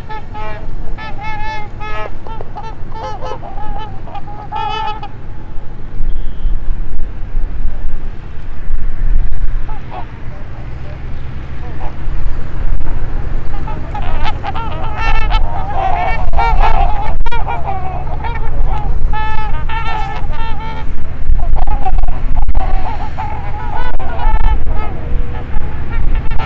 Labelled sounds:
Trumpeter Swan (Cygnus buccinator)
- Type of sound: call